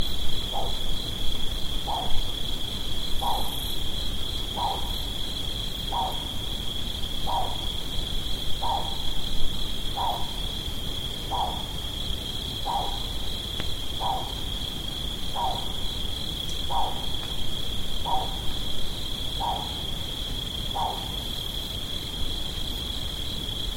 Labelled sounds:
Wallace's Scops Owl (Otus silvicola)
- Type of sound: call
- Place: Flores, Ruteng, Indonesia
- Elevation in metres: 1300
- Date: 2015-10-06 20:00